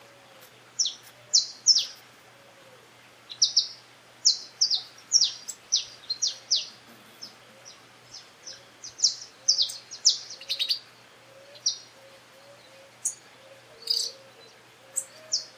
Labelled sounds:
Violaceous Euphonia (Euphonia violacea)
- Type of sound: song